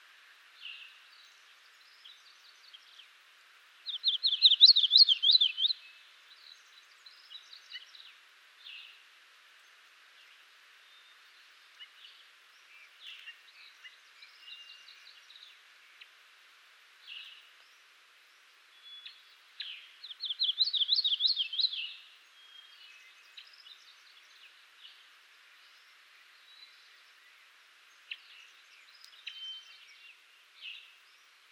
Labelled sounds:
Hepatic Tanager (Piranga hepatica)
- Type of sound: call